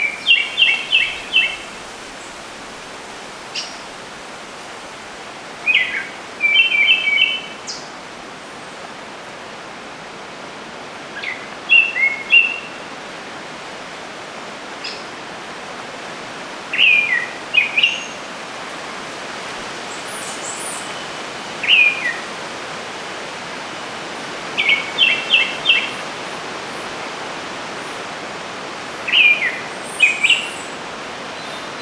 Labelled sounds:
Black Thrush (Turdus infuscatus)
- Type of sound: song